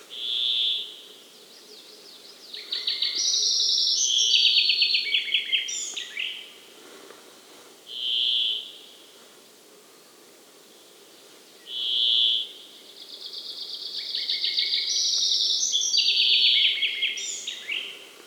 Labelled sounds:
Taiga Flycatcher (Ficedula albicilla)
- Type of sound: song